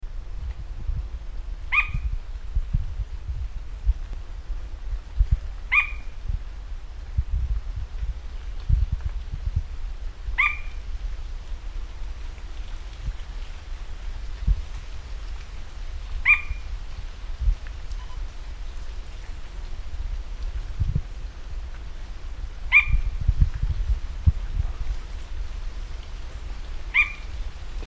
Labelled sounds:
Rufous-vented Tapaculo (Scytalopus femoralis)
- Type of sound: call
- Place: Peru Alto Nieve, east of Abra Patricia, San Martín, Peru
- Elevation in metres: 2000
- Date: 2006-09-29 15:00